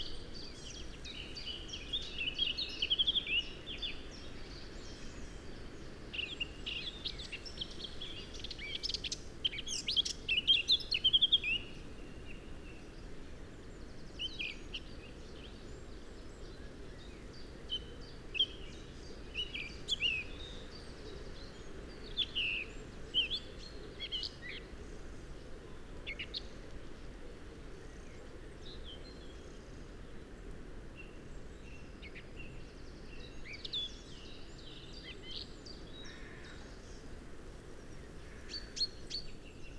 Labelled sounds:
Eurasian Blackcap (Sylvia atricapilla)
- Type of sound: song
- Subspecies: atricapilla
- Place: Ryedale District, (near West Lutton), North Yorkshire, England, United Kingdom
- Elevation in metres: 100
- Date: 2019-04-09 06:32